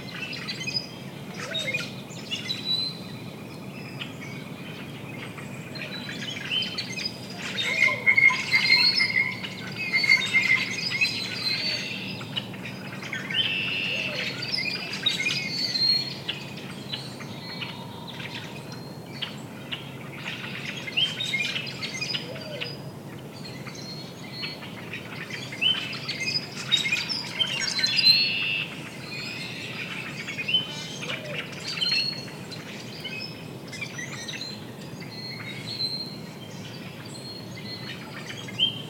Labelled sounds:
Rusty Blackbird (Euphagus carolinus)